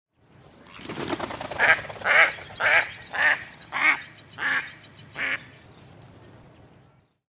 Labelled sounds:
Mallard (Anas platyrhynchos)
- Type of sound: flight call
- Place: Otay Lakes, San Diego Co., California, United States
- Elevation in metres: 140
- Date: 2021-03-14 08:00